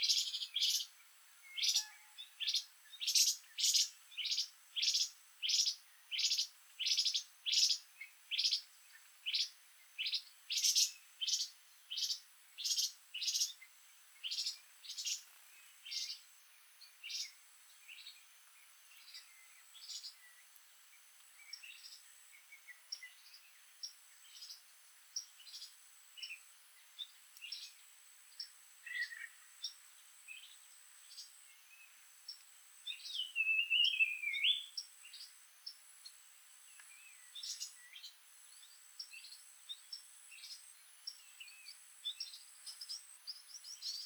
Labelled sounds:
Brown-cheeked Fulvetta (Alcippe poioicephala)